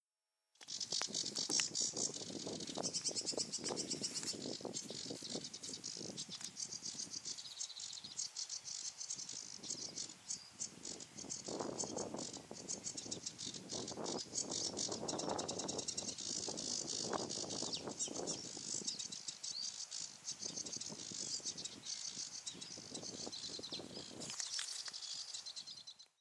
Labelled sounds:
Sedge Warbler (Acrocephalus schoenobaenus)
- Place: Huddinge, Huddinge Municipality, Stockholms län, Sweden
- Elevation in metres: 30
- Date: 2017-05-26 11:00
- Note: habitat: bush close to wetland modified: high-pass filter due to strong wind noise